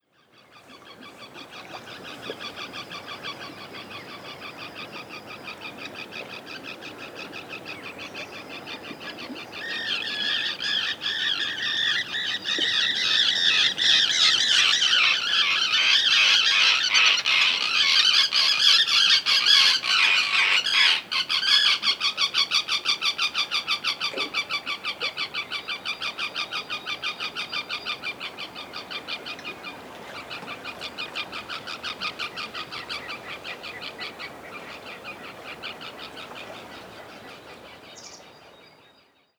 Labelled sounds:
Common Tern (Sterna hirundo)
- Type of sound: call, song
- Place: Kallvik, Helsinki, Uusimaa, Finland
- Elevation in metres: 0
- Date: 2023-01-05 07:08
- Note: Three birds chasing each other